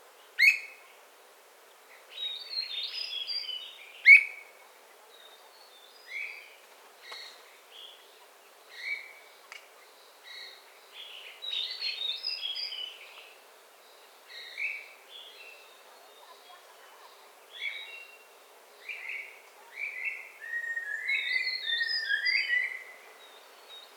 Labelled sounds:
Greater Necklaced Laughingthrush (Pterorhinus pectoralis)